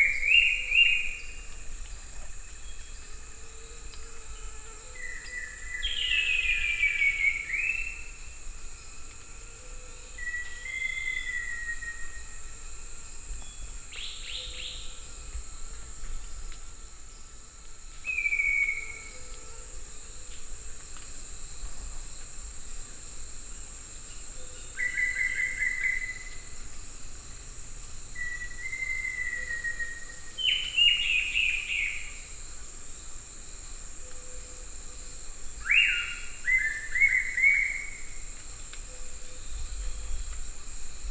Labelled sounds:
Lawrence's Thrush (Turdus lawrencii)